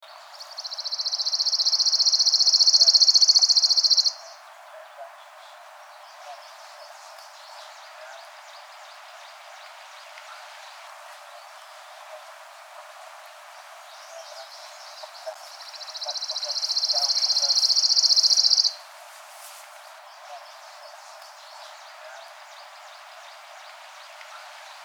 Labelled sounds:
Emei Leaf Warbler (Phylloscopus emeiensis)
- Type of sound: song
- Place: location in Changqing nature reserve, Shaanxi, China
- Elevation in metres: 2150
- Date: 2012-06-23 10:40
- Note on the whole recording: Filtered to remove some of the noise of people calling. High in mixed forest with pines